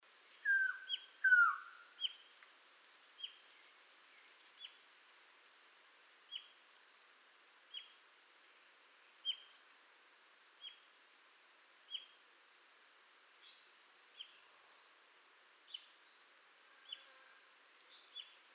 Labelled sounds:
Collared Trogon (Trogon collaris)
- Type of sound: song
- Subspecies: puella
- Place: Campamento El Triunfo, Chiapas, Mexico
- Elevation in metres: 1900
- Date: 2015-03-25 15:35
- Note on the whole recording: calling from 15m up in medium-stature secondary forest near the edge of primary forest; 40 second hiatus after first call